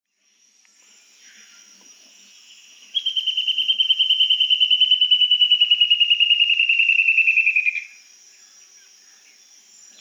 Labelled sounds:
White-browed Antbird (Myrmoborus leucophrys)
- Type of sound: song
- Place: Tipishca Lodge, Madre de Dios, Peru
- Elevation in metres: 220
- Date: 2013-02-21 07:03
- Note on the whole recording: Habitat: tropical deciduous woodland